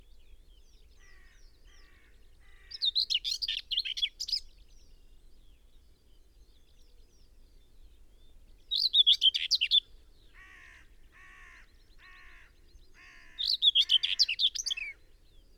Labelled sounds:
Common Whitethroat (Curruca communis)
- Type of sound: song
- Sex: male
- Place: Ryedale District (near West Lutton), North Yorkshire, England, United Kingdom
- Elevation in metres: 100
- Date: 2015-05-24 06:48